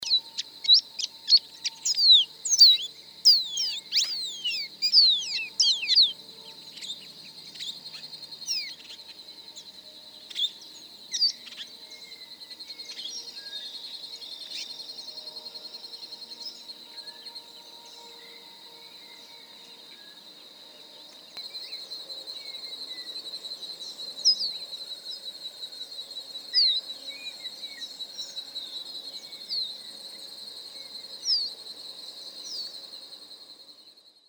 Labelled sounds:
Marsh Seedeater (Sporophila palustris)
- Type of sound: call, song
- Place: Santo Tome, Corrientes, Argentina
- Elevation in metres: 50
- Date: 2002-11-22 05:55
- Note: RP 40, 24 km north of Santo TomŽ. Wet grassland. Male